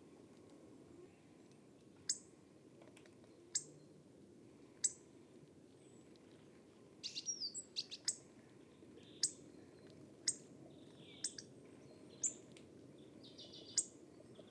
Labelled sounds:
Hawfinch (Coccothraustes coccothraustes)
- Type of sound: song